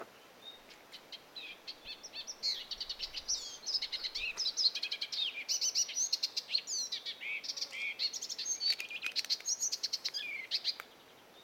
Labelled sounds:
Western Olivaceous Warbler (Iduna opaca)
- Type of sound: song
- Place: Domeño Viejo, Valencia, Comunidad Valenciana, Spain
- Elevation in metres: 320
- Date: 2020-06-07 11:00